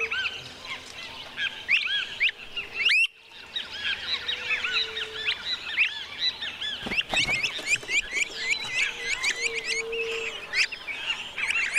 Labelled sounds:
Nutting's Flycatcher (Myiarchus nuttingi)